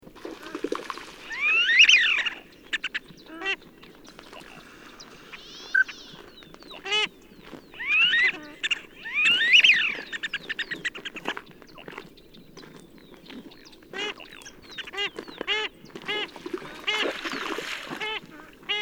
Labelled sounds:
Chiloe Wigeon (Mareca sibilatrix)
- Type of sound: call
- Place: PN Torres del Paine, XII Region, Chile
- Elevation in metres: 150
- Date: 2011-11-17 07:30
- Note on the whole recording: natural vocalizations; various calls from displaying males and associated females